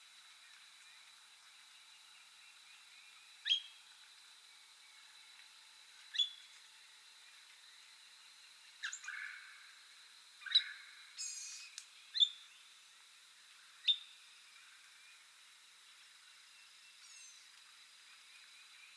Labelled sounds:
Blue-grey Gnatcatcher (Polioptila caerulea)